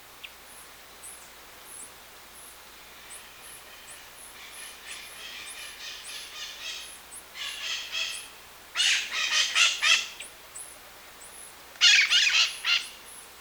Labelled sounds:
Scarlet-fronted Parakeet (Psittacara wagleri)
- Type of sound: flight call
- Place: Parque Regional Barbas-Bremen, Filandia, Quindio. Sector Bremen-La Popa, Colombia
- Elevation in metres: 1850
- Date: 2007-12-02 09:00
- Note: Ref: OHM11B 1613